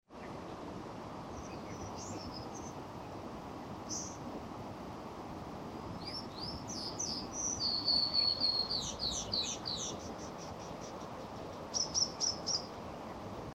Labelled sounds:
Brown Dipper (Cinclus pallasii)
- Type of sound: call, song
- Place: Chaafi, Nainital, Uttarakhand, India
- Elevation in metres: 1300
- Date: 2017-11-25 09:32